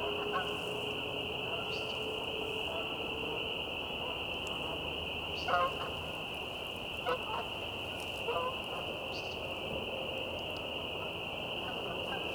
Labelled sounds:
American Woodcock (Scolopax minor)